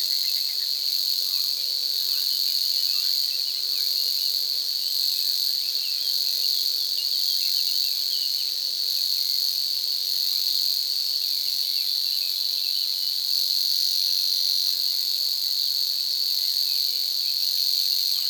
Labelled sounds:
Savi's Warbler (Locustella luscinioides)